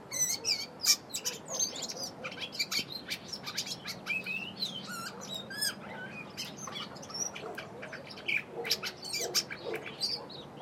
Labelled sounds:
Icterine Warbler (Hippolais icterina)
- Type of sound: song